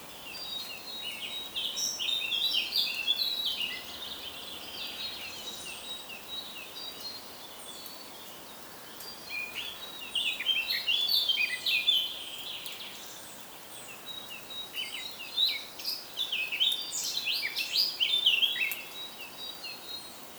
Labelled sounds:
Eurasian Blackcap (Sylvia atricapilla)
- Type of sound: call, song
- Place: Ville-d'Avray, Hauts-de-Seine, Île-de-France, France
- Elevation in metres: 130
- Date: 2020-04-27 06:00